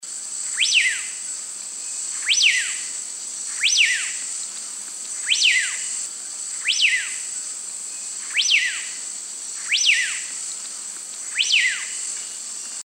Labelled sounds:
Black-faced Monarch (Monarcha melanopsis)
- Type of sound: call
- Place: Brown River area, near Port Moresby, Papua New Guinea
- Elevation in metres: 20
- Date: 1990-07-06 07:00